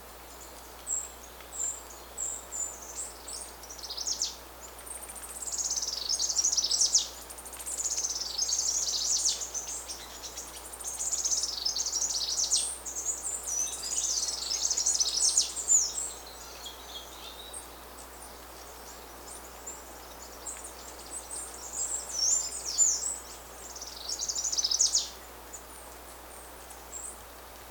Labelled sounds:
Citrine Warbler (Myiothlypis luteoviridis)
- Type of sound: song
- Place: Finca el Vergel, Vereda Toche, limite entre Cajamarca y Salento entre Quindio y Tolima, Colombia
- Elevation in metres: 3600
- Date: 2008-05-04 06:10
- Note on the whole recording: Ref OHM025A 1922. Grupo no observado en borde de bosque. 50% confiabilidad. 20m del Mic. Vocalización Natural. Camino hacia la Primavera. Grabaciones realizadas en compañía de Diego Duque Montoya